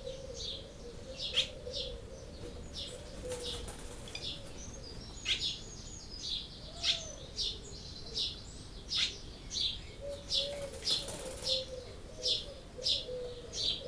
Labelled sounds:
Barn Swallow (Hirundo rustica)
- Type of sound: call